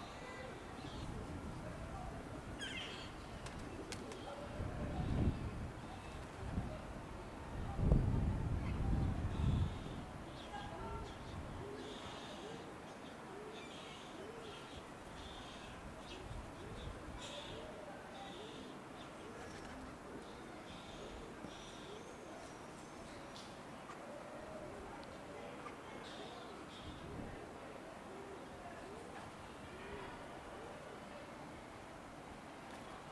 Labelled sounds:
Western Jackdaw (Coloeus monedula)